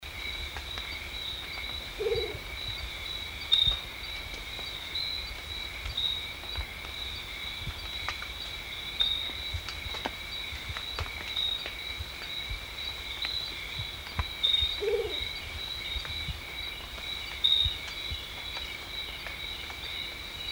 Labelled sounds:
Band-bellied Owl (Pulsatrix melanota)
- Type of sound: call
- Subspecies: melanota
- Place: Zamora-Chinchipe: above 'Cabañas Yankuam' 2 km S Las Orchideas, Nangaritza Valley, Ecuador
- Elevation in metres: 1600
- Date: 2008-02-10 19:00
- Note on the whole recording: Presumed female. Humid forest